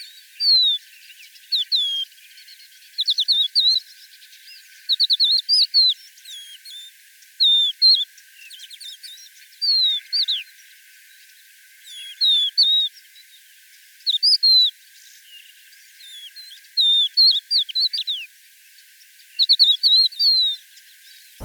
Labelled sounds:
Crested Lark (Galerida cristata)
- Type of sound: song